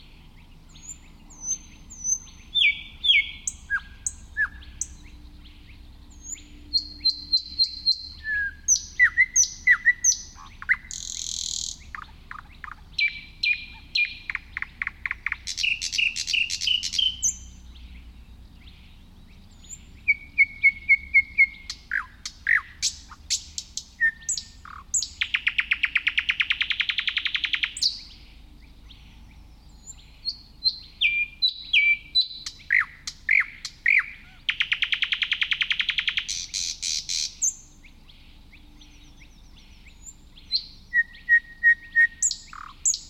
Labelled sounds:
Thrush Nightingale (Luscinia luscinia)
- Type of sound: song